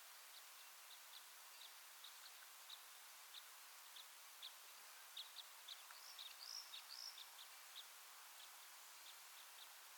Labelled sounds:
Red Crossbill (Loxia curvirostra)
- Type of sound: flight call
- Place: Parigné-l'Évêque, Sarthe, Pays de la Loire, France
- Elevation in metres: 90
- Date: 2020-12-10 16:00